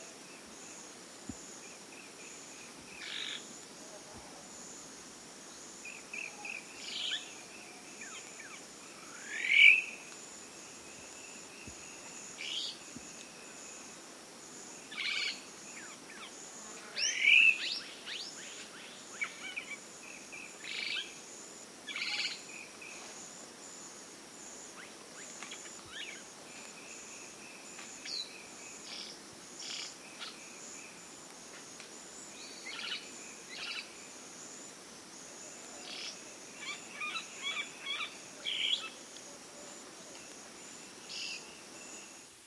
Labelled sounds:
Green Figbird (Sphecotheres viridis)
- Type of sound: imitation